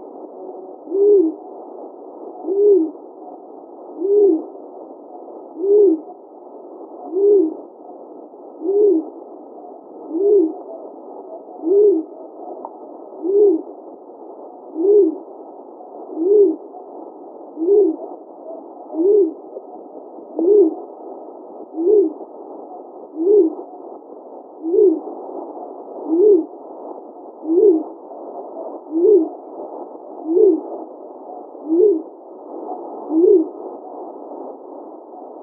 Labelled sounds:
Yellow-breasted Fruit Dove (Ptilinopus occipitalis)
- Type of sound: song